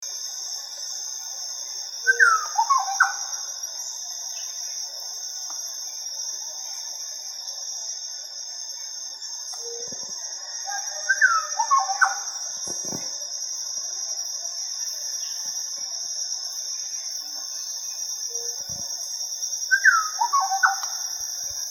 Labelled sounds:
Black-bellied Wren (Pheugopedius fasciatoventris)
- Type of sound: song
- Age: adult
- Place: Talauta, El Peñón, Cundinamarca, Colombia
- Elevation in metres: 1000
- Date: 2020-01-03 06:30
- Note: individuo observado al interior de un cultivo de bambú